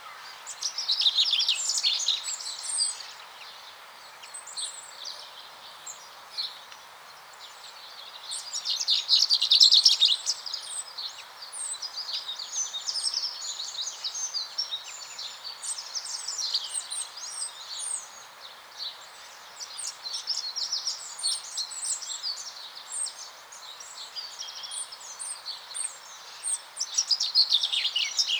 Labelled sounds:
Common Chaffinch (Fringilla coelebs)
- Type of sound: song